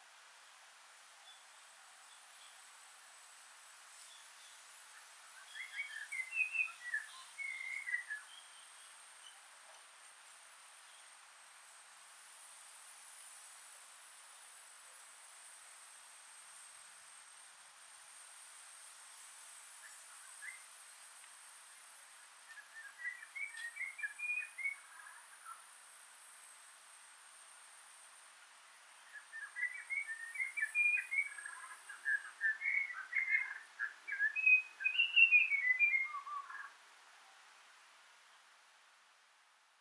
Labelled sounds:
White-crowned Robin-Chat (Cossypha albicapillus)